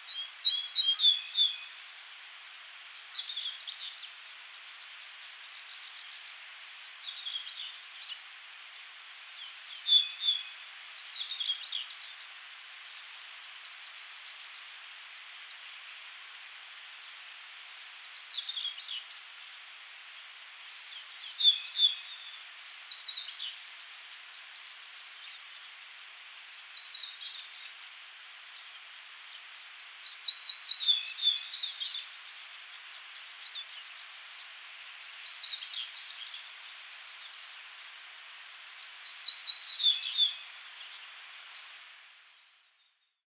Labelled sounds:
Ortolan Bunting (Emberiza hortulana)
- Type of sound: song